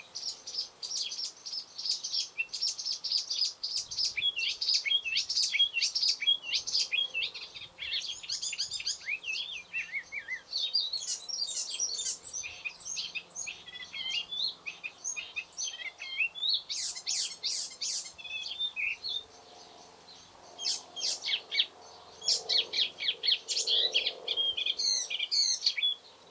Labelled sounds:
Icterine Warbler (Hippolais icterina)
- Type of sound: song
- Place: Skydive Hilversum - Dropzone Westbroek (near Westbroek), De Bilt, Utrecht, Netherlands
- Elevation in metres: 0
- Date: 2023-05-18 13:10